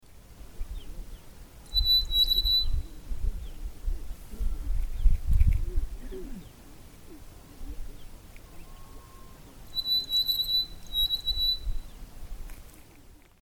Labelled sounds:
Rosy-patched Bushshrike (Telophorus cruentus)
- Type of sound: song
- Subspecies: hilgerti
- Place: May Gago area, Somaliland, Somalia
- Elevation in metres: 1330
- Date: 2010-12-11 07:30